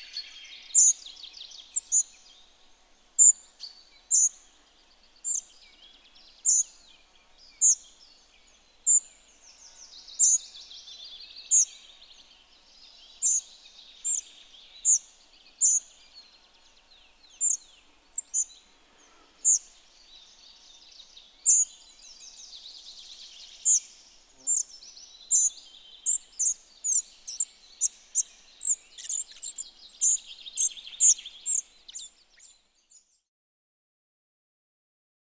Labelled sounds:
Spotted Flycatcher (Muscicapa striata)